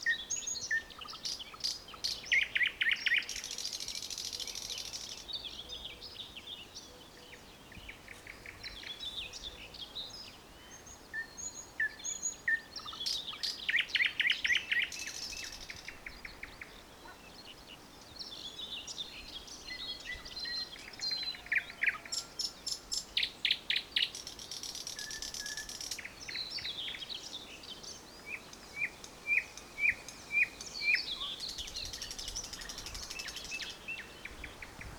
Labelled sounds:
Thrush Nightingale (Luscinia luscinia)
- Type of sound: song